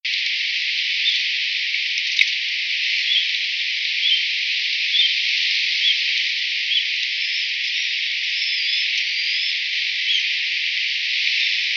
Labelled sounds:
Red-breasted Flycatcher (Ficedula parva)
- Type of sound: call
- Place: Gedser, Gedser bird observatory and ringing station (GFU), Denmark
- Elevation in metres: 2
- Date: 2010-10-14 16:03